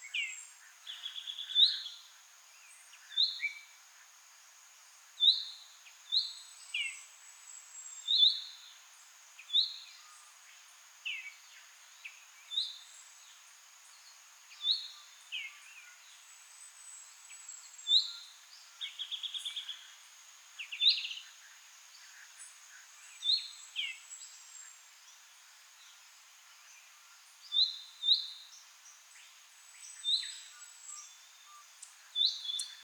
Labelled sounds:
Subtropical Pygmy Owl (Glaucidium parkeri)
- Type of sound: song
- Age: adult
- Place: Sadiri Lodge, Bolivia
- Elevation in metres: 900
- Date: 2023-11-03 07:39
- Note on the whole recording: different from recorded before; distant